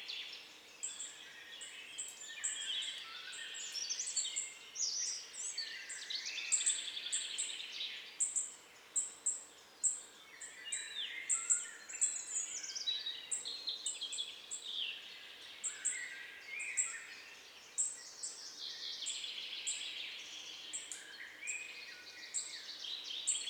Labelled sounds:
Hawfinch (Coccothraustes coccothraustes)
- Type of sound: call